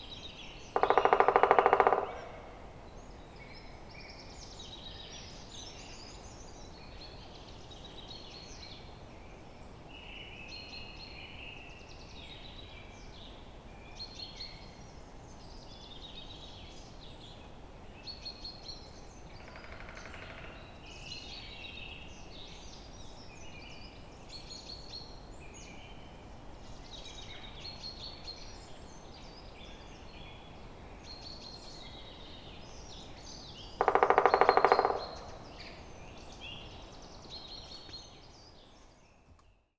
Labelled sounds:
Eurasian Three-toed Woodpecker (Picoides tridactylus)
- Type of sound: drumming